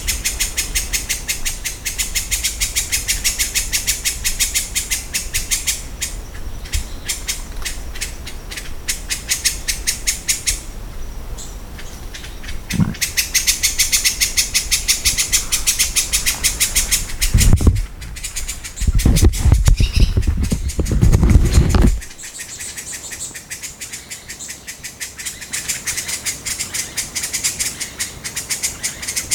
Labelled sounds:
Red-crowned Ant Tanager (Habia rubica)
- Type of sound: alarm call, call
- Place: Parque Provincial Cruce Caballero, Misiones, Argentina
- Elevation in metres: 650
- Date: 2019-03-24 10:30